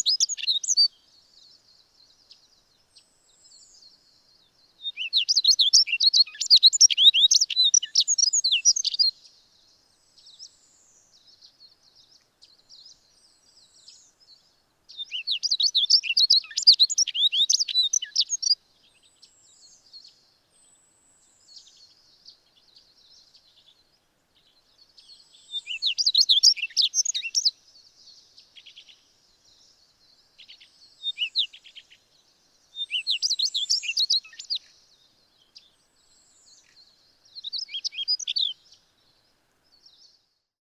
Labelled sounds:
Himalayan Rubythroat (Calliope pectoralis)
- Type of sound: song